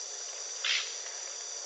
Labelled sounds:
Naked-faced Spiderhunter (Arachnothera clarae)
- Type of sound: call
- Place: PICOP, Bislig, Mindanao, Philippines
- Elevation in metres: 160
- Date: 2016-05-30 09:30